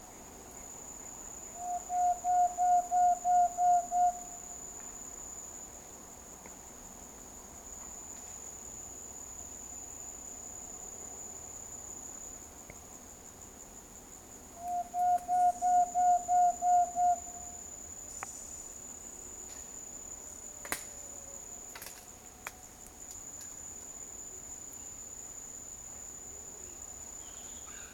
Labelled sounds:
Thrush-like Antpitta (Myrmothera campanisona)
- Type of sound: song
- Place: Zuid, near Berlijn, Para, Suriname
- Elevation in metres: 18
- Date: 2012-12-05 08:20
- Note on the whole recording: Distance to mic. 4m. Seven song phrases. Natural song from ground, countersinging with another distantly. Same bird as XC122385